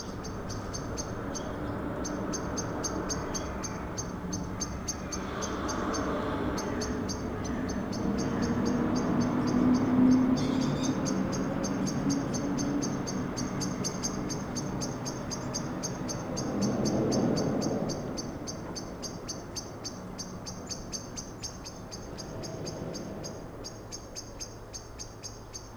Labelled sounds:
Common Blackbird (Turdus merula)
- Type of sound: alarm call